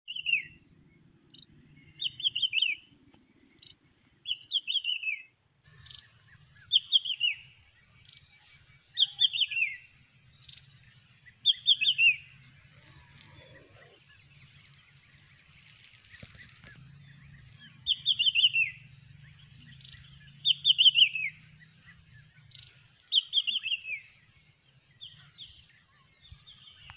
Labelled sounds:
White-browed Scrub Robin (Cercotrichas leucophrys)
- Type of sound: call, song
- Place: Mandegee farm, oloitoktok, Kenya
- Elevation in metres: 1500
- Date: 2020-11-16 8:39